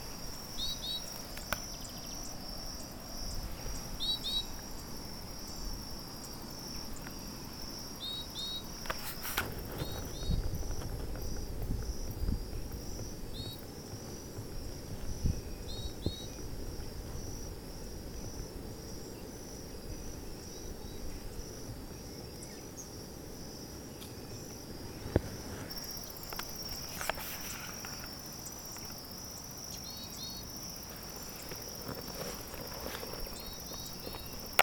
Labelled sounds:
Yellow-crowned Euphonia (Euphonia luteicapilla)
- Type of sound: call
- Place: Durika Foothills, Costa Rica
- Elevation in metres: 1400
- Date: 2020-03-07 17:00